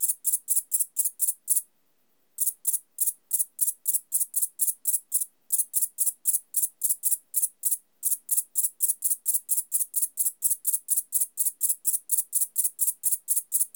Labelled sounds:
Liara magna
- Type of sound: calling song